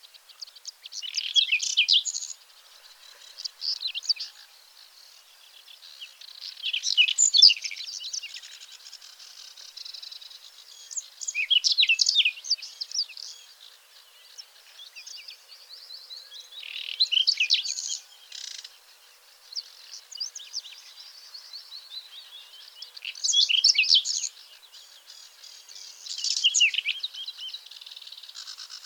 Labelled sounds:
Whinchat (Saxicola rubetra)
- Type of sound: song
- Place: Carentan les Marais, Manche, Normandie, France
- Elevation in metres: 0
- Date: 2019-05-05 09:30
- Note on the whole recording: Tascam DR05 & Wildtronics parabole. Ind. 4 nord